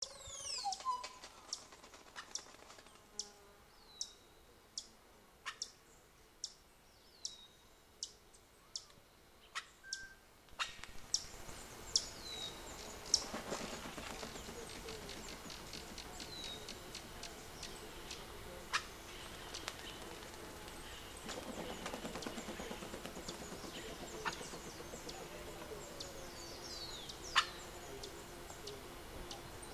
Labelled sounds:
Crested Oropendola (Psarocolius decumanus)
- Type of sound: call, song
- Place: RNA El Dorado, Sierra de Santa Marta, Magdalena, Colombia
- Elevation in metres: 1900
- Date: 2010-02-09 08:30
- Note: at colony near the lodge